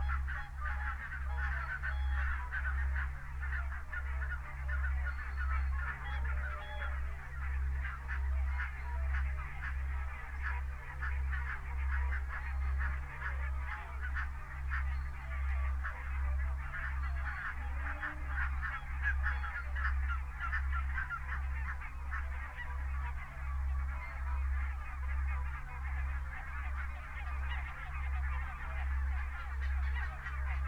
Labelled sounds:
Barnacle Goose (Branta leucopsis)